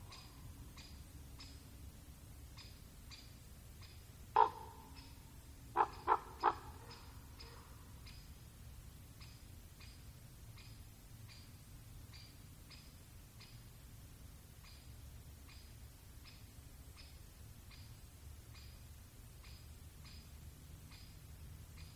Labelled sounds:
Northern Raven (Corvus corax)
- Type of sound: call